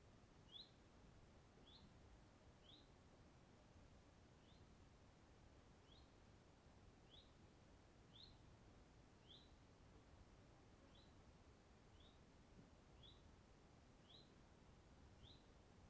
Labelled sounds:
Common Chiffchaff (Phylloscopus collybita)